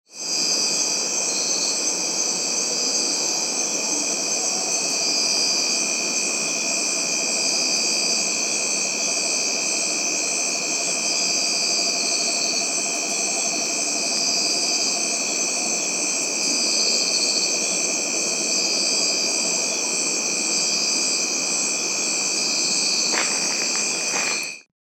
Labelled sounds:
Middle American Screech Owl (Megascops guatemalae)
- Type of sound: song
- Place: San Juan Bautista Valle Nacional, San Juan Bautista Valle Nacional, Oaxaca, Mexico
- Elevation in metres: 220
- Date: 2017-12-20 19:30